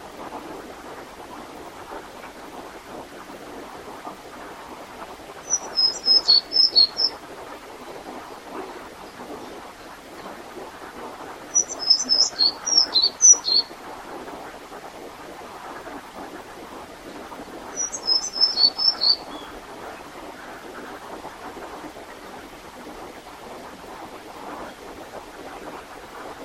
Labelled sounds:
Semicollared Flycatcher (Ficedula semitorquata)
- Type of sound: song